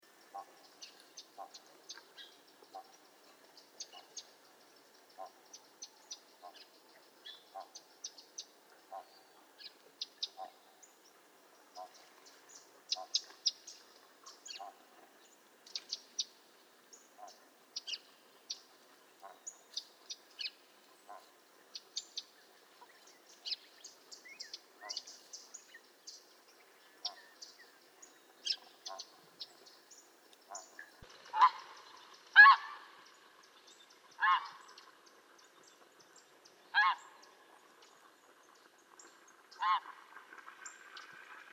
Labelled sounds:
Snow Goose (Anser caerulescens)
- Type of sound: call
- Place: San Bernardino National Wildlife Refuge, Cochise County, Arizona, United States
- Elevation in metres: 1100
- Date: 2020-11-03 09:54